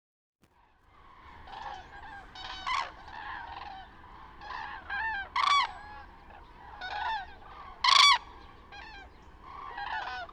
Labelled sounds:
Common Crane (Grus grus)
- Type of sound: call, flight call
- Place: Vega de Toledo (near La Puebla de Montalbán), Toledo, Castile-La Mancha, Spain
- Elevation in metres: 420
- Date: 2023-11-23 12:00
- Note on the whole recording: Cranes fly to the feeder